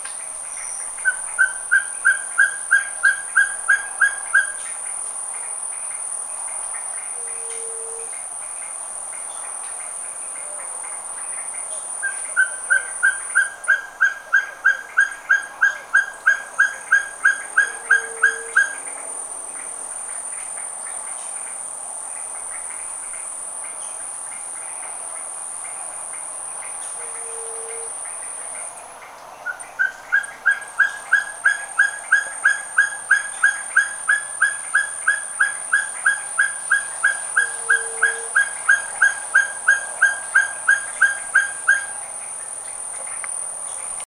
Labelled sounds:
Ferruginous Pygmy Owl (Glaucidium brasilianum)
- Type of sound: song